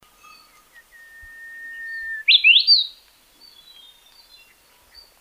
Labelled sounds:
Brown-flanked Bush Warbler (Horornis fortipes)
- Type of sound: song
- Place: Hunan province Hu Ping Shan, China
- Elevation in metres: 1900
- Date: 2010-05-20 10:00